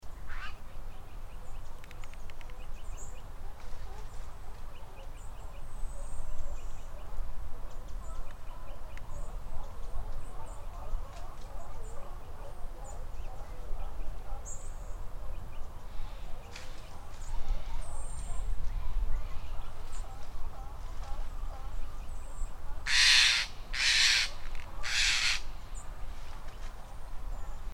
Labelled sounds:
Steller's Jay (Cyanocitta stelleri)
- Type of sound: call
- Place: Rocky Point Bird Observatory, Metchosin, Vancouver Island, BC, Canada
- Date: 2012-09-20 10:19